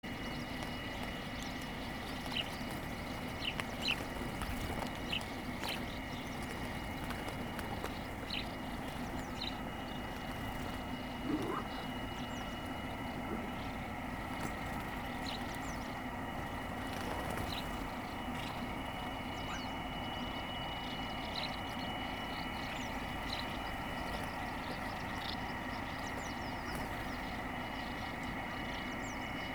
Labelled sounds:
House Sparrow (Passer domesticus)
- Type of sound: call
- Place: Khonuu, Momskiy Natsional'nyy Ulus, Respublika Sakha (Yakutiya), Russian Federation
- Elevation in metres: 200
- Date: 2021-06-07 14:00